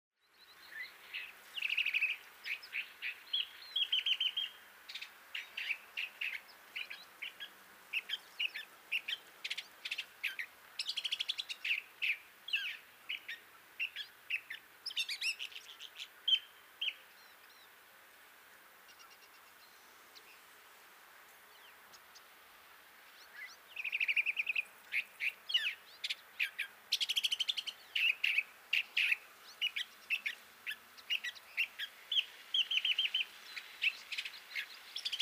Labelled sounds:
California Thrasher (Toxostoma redivivum)
- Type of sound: song
- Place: Mission Trails Regional Park (from visitor center to Old Mission Dam area), San Diego, California, United States
- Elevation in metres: 80
- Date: 2015-04-15 12:22